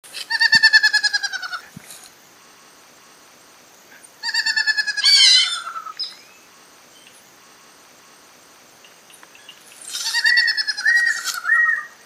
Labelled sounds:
Laughing Falcon (Herpetotheres cachinnans)
- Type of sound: alarm call
- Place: Fundação Bradesco, Formoso do Araguaia, Tocantins, Brazil
- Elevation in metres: 200
- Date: 2018-10-27 16:08